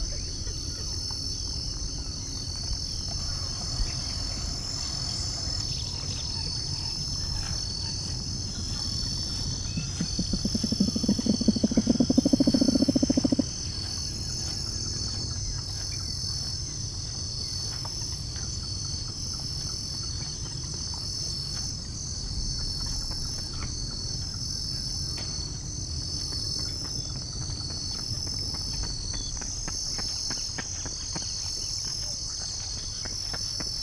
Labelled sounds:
Spotted Rail (Pardirallus maculatus)
- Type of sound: call